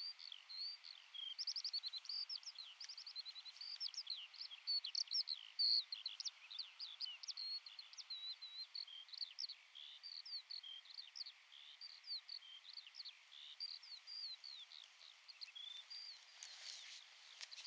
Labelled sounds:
Eurasian Skylark (Alauda arvensis)
- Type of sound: song